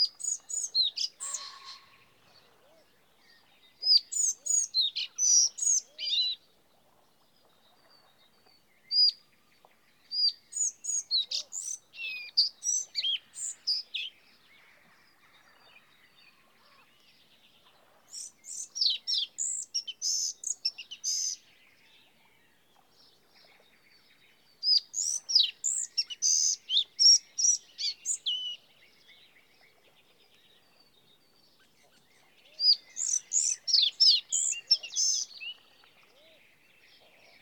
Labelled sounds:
Collared Flycatcher (Ficedula albicollis)
- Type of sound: song